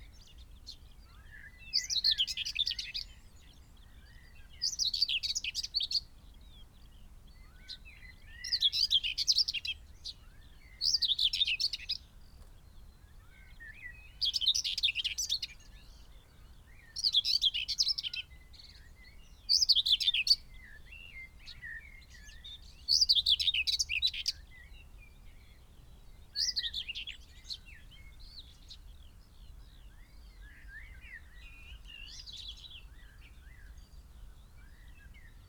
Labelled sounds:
Common Whitethroat (Curruca communis)
- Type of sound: song